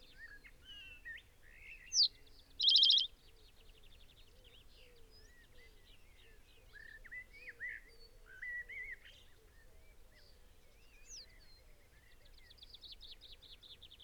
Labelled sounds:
Common Reed Bunting (Emberiza schoeniclus)
- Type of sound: song